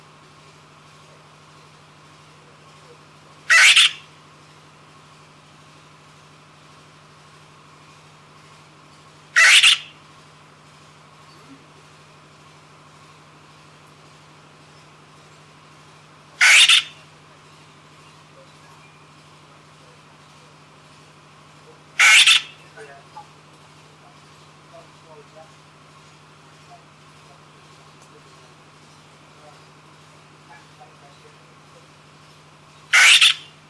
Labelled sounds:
Palawan Peacock-Pheasant (Polyplectron napoleonis)
- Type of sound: call
- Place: St. Paul's Subterranean national park, Palawan, Philippines
- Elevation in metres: 110
- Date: 2015-01-28 07:30